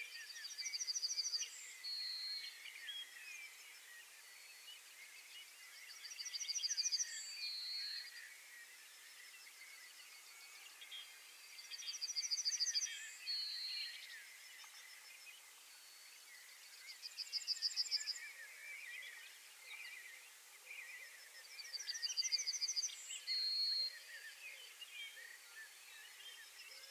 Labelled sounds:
Yellowhammer (Emberiza citrinella)
- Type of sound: song